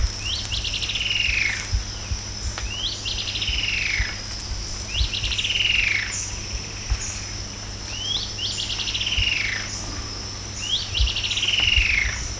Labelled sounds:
Bluish-slate Antshrike (Thamnomanes schistogynus)
- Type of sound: song
- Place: Cocha Cashu Biological Station, Manu National Park, Peru
- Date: 2001-09-18
- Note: series of fairly quiet loudsongs. Habitat: Evergreen lowland forest, Flood plain forest. Ref: CC8B270